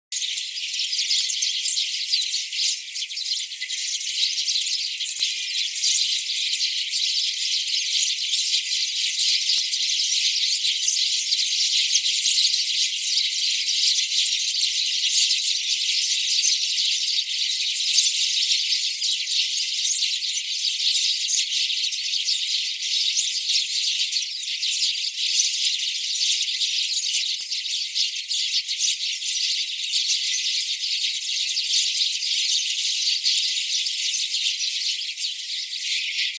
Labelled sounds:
Eurasian Tree Sparrow (Passer montanus)
- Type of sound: call
- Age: adult
- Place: Tenga Market, India
- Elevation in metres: 1400
- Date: 2024-02-15 12:30
- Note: calls of a large group of birds